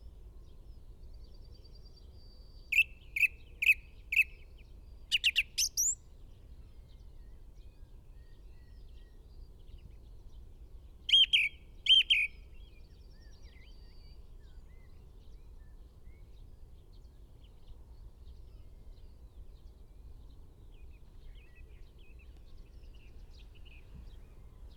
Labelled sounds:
Song Thrush (Turdus philomelos)
- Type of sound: song